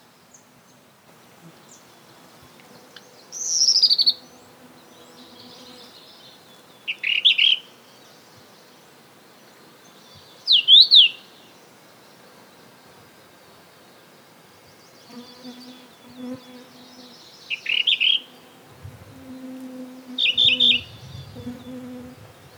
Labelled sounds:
Firethroat (Calliope pectardens)
- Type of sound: song